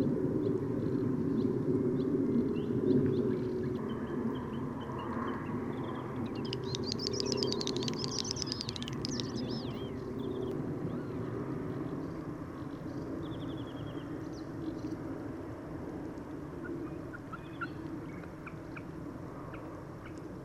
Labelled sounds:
Great Snipe (Gallinago media)
- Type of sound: song